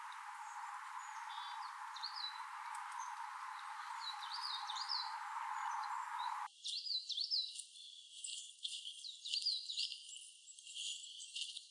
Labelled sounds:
Coal Tit (Periparus ater)